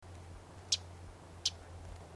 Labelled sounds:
Common Yellowthroat (Geothlypis trichas)
- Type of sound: call
- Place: Columbia-Shuswap B (near Revelstoke), Columbia-Shuswap, British Columbia, Canada
- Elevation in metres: 440
- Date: 2013-09-07 11:00